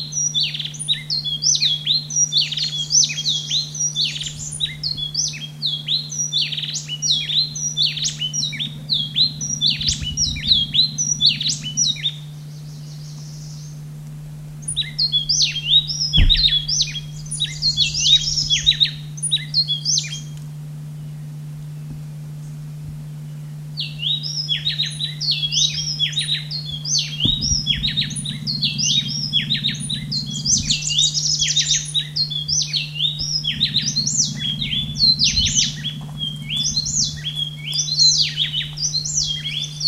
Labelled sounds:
Happy Wren (Pheugopedius felix)